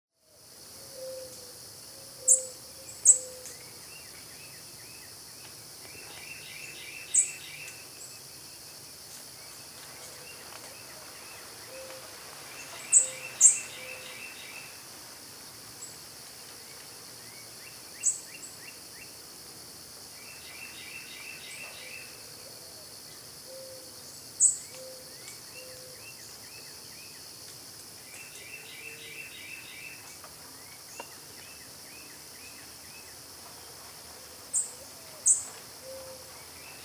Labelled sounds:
Black-and-white Warbler (Mniotilta varia)
- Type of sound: call
- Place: River Lakes Conservation Area near Viera, Brevard Co, Florida, United States
- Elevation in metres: 0
- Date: 2018-03-26 07:42
- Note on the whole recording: called as foraging